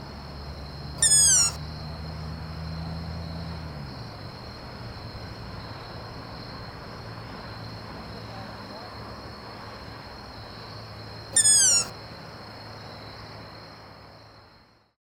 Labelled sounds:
Long-eared Owl (Asio otus)
- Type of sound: call